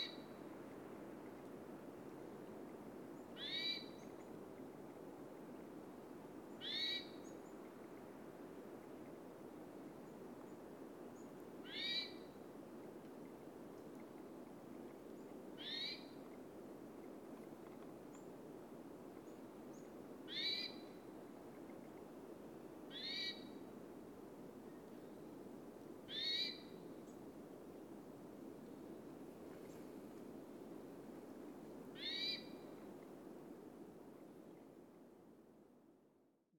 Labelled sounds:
Hermit Thrush (Catharus guttatus)
- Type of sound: call